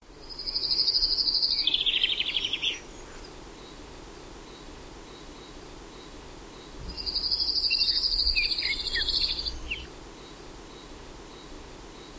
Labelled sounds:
Common Chaffinch (Fringilla coelebs)
- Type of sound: song, untypical song
- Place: Corte, Corsica, France
- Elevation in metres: 550
- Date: 2011-04-02 07:00